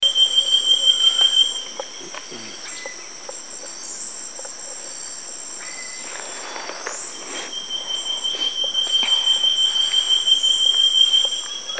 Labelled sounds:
Ochre-collared Monarch (Arses insularis)
- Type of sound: song
- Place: Nymbokrang, Indonesia
- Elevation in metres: 76
- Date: 2019-08-20 08:25